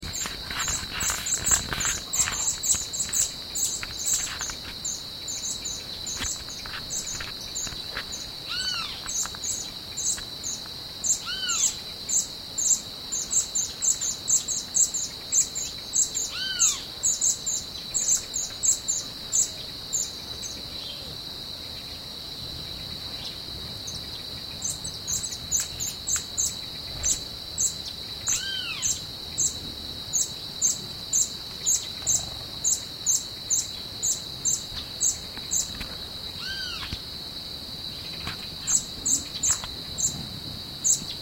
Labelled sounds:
Planalto Hermit (Phaethornis pretrei)
- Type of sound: song
- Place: Viçosa, Minas Gerais, Brazil
- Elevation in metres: 800
- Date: 2011-05-10 10:00